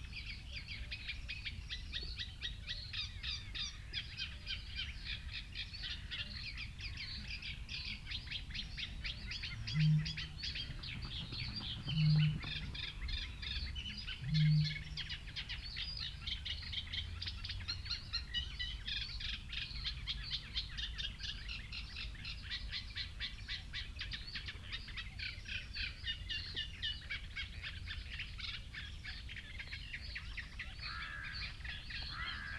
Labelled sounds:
Eurasian Bittern (Botaurus stellaris)
- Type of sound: song